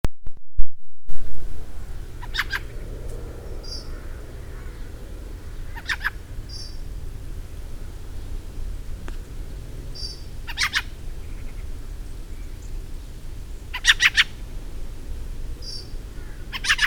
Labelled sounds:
Fieldfare (Turdus pilaris)
- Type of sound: call
- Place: Ryedale District (near West Lutton), North Yorkshire, England, United Kingdom
- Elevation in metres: 90
- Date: 2011-10-30 09:10
- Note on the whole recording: Fieldfare calls ... not filtered ... parabolic ... background noise ... a clang at the start